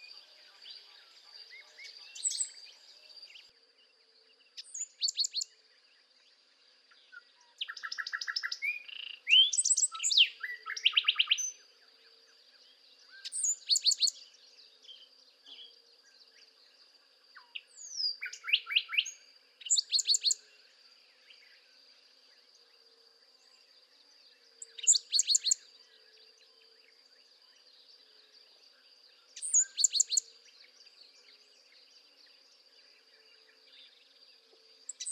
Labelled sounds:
Five-striped Sparrow (Amphispizopsis quinquestriata)
- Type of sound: song